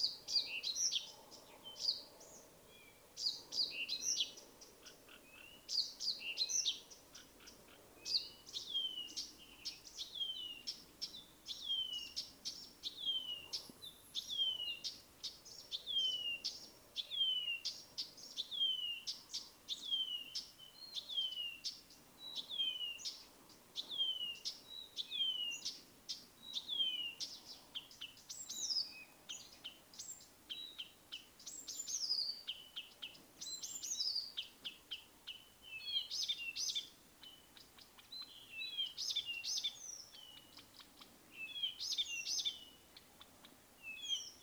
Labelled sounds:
Blyth's Reed Warbler (Acrocephalus dumetorum)
- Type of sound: song